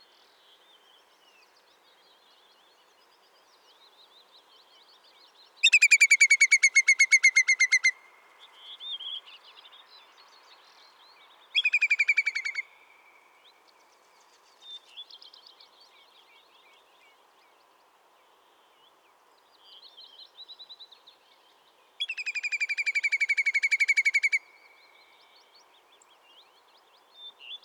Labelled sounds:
Eurasian Whimbrel (Numenius phaeopus)